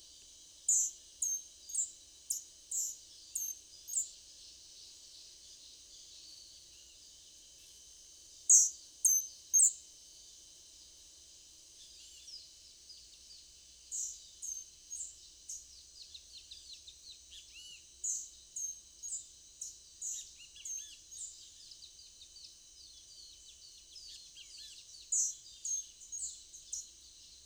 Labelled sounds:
Rufous-tailed Hummingbird (Amazilia tzacatl)
- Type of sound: song
- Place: UJAT Dacbiol, Villahermosa, Centro Municipality, Tabasco, Mexico
- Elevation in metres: 10
- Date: 2024-03-27 06:19